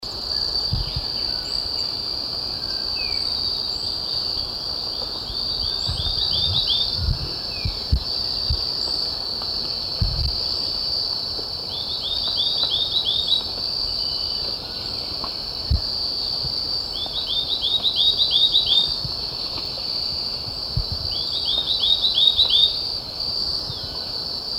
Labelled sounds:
Olivaceous Greenlet (Hylophilus olivaceus)
- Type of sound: song
- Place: Napo: 3 km NW Guagua Sumaco, Ecuador
- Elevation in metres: 1260
- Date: 2002-07-16 07:35